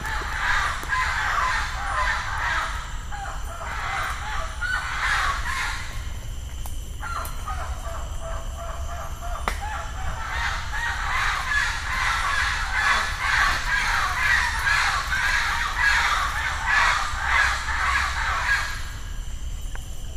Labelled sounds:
Red-throated Caracara (Ibycter americanus)
- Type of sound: call, song
- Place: Parque Ambiental do Utinga, Brazil
- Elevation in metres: 10
- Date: 2013-04-28 09:00
- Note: Three individuals, apparently first record from Belém since 1958 (with Nárgila Moura, Amy Pocewicz & Ian Thompson), bird-like chips made in the background are calls of Black-handed Tamarins (Saguinus niger)